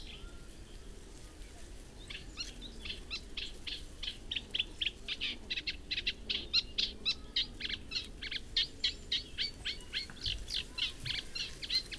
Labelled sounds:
Eurasian Reed Warbler (Acrocephalus scirpaceus)
- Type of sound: song